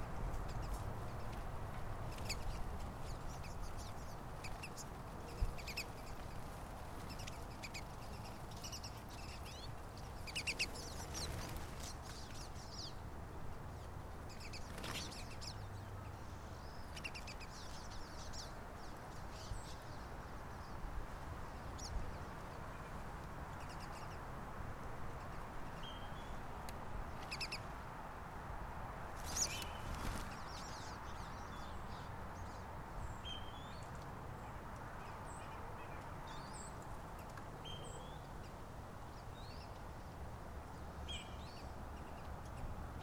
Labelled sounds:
Pine Siskin (Spinus pinus)